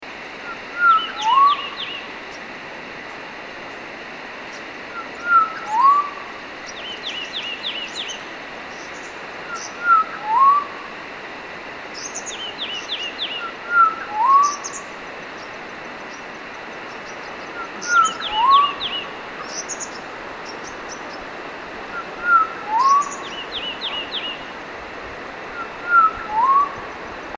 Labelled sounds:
Dark-throated Oriole (Oriolus xanthonotus)
- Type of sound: song
- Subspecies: persuasus
- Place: Palawan, forest near Sabang, Philippines
- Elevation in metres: 100
- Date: 2010-04-21
- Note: Probably the same bird as XC269343